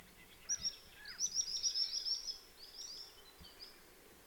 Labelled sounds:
Common Sandpiper (Actitis hypoleucos)
- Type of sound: flight call
- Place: Bernissart, Hainaut, Région wallonne, Belgium
- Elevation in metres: 20
- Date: 2020-05-18 22:00